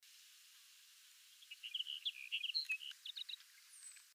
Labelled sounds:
Sagebrush Sparrow (Artemisiospiza nevadensis)
- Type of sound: song
- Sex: male
- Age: adult
- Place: Eureka, Eureka County, Nevada, United States
- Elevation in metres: 1900
- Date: 2018-06-07 08:54